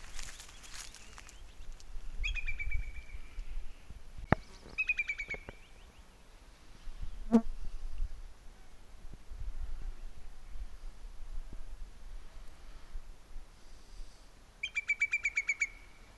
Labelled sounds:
Eurasian Whimbrel (Numenius phaeopus)